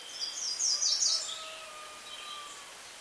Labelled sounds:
Slate-throated Whitestart (Myioborus miniatus)
- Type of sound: song
- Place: Ibague, Finca Los Molinos, Corregimiento de Dantas, Tolima, Colombia
- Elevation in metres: 2000
- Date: 2005-03-23 7:06